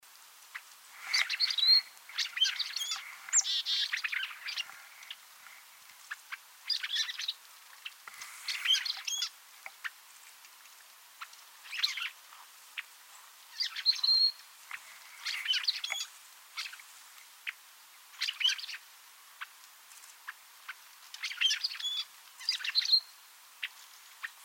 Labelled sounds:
Rusty Blackbird (Euphagus carolinus)
- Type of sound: call
- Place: Michigan, Kensington Metropark, United States
- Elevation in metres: 280
- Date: 2016-02-14 15:00